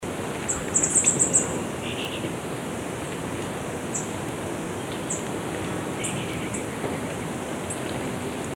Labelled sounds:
Blue-winged Mountain Tanager (Anisognathus somptuosus)
- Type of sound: call
- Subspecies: cyanopterus
- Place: Carchi: Loma Laurel, Ecuador
- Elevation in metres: 2350
- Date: 1997-08-12